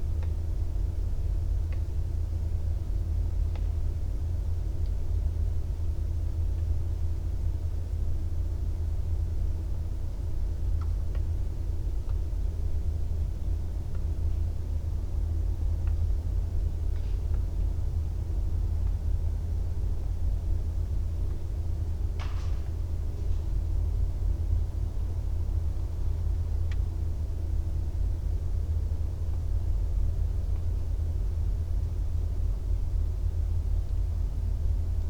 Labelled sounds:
Long-eared Owl (Asio otus)
- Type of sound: song